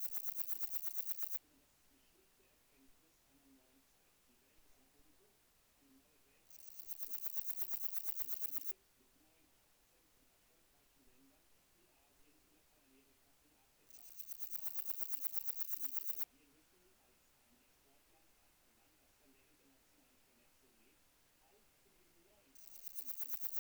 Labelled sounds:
Chelmos Greek Bush-cricket (Parnassiana chelmos)
- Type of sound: calling song